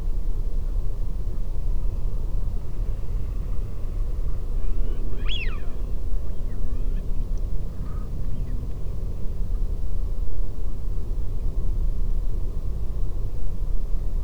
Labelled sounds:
Eurasian Wigeon (Mareca penelope)
- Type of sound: call